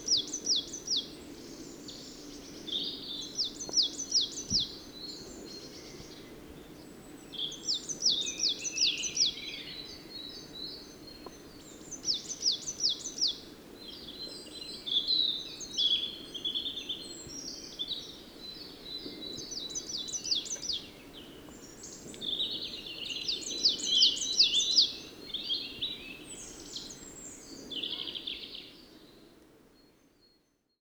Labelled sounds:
Coal Tit (Periparus ater)
- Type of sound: song